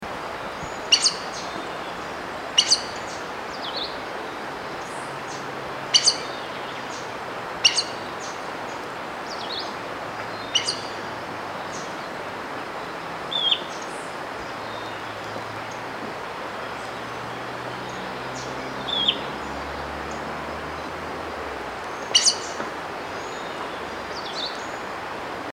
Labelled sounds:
Fiery-billed Aracari (Pteroglossus frantzii)
- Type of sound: song
- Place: Wilson Botanical Garden, Las Cruces, Puntaneras, Costa Rica
- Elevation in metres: 1200
- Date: 2019-07-26 07:00